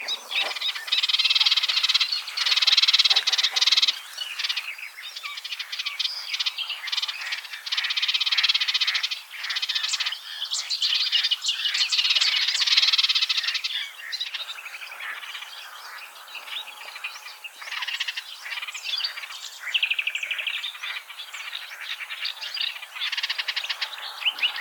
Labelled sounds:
Melodious Warbler (Hippolais polyglotta)
- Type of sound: call, song, various calls
- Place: Vauvert, Gard, Languedoc-Roussillon, France
- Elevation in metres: 0
- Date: 2017-05-12 06:30